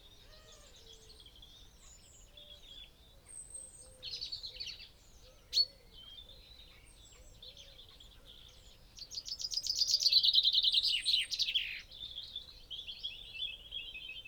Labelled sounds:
Common Chaffinch (Fringilla coelebs)